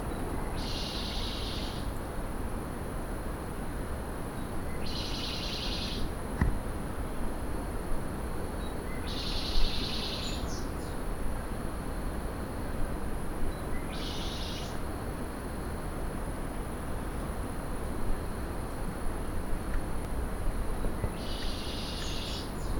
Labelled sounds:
Cinnamon Bracken Warbler (Bradypterus cinnamomeus)
- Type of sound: song
- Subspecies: mildbreadi
- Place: Rwenzori Mountains, Western Region, Uganda
- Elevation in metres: 2600
- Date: 2023-06-29 15:00